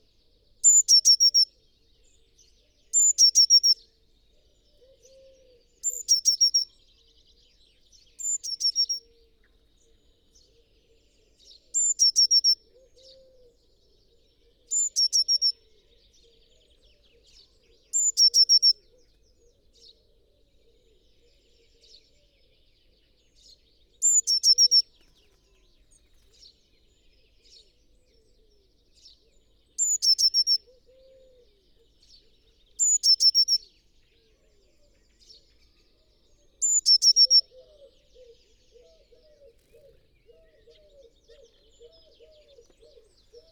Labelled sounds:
Eurasian Blue Tit (Cyanistes caeruleus)
- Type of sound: call